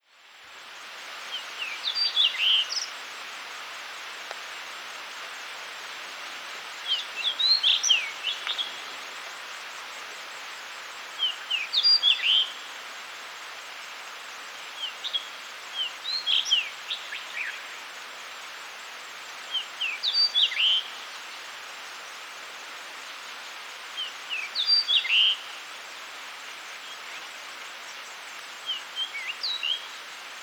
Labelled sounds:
Pied Bush Chat (Saxicola caprata)
- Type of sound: call, song
- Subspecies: burmanicus
- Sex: male
- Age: adult
- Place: Pha Chong Sai, Muang Yai, Wiang Kaen District, Chiang Rai, Thailand
- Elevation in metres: 650
- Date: 2023-01-21 15:46
- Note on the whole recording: Singing from atop a tree near the top of a narrow, steep valley of mixed agriculture (citrus, corn) and secondary forest. Mystery species makes whine-like calls starting from 0:41. Red-whiskered Bulbul begins in earnest at 1:47. Siberian Rubythroat at 4:03. The classic Pied Bush Chat call is at 7:56 as it flies off